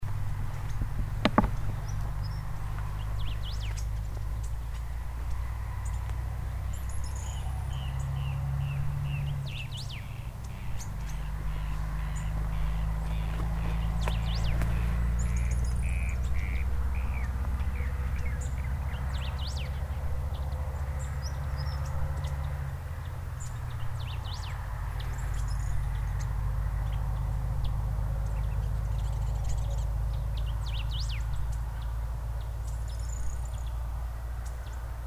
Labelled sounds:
White-winged Black Tyrant (Knipolegus aterrimus)
- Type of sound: song
- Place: Aeropuerto de la ciudad de Catamarca, Catamarca, Argentina
- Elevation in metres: 200
- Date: 2012-04-25